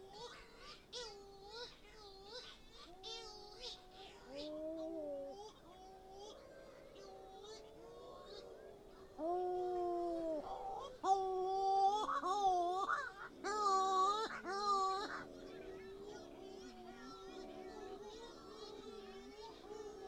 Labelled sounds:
Scopoli's Shearwater (Calonectris diomedea)